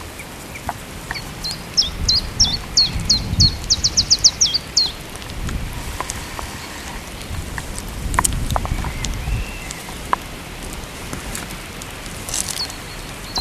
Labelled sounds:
Common Chiffchaff (Phylloscopus collybita)
- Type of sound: song
- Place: Kraków, Kraków County, Malopolskie, Poland
- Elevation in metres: 240
- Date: 2010-04-14 10:00